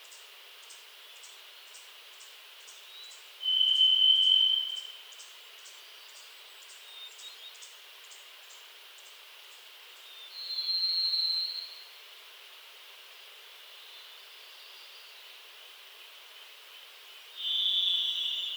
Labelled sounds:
Varied Thrush (Ixoreus naevius)
- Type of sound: song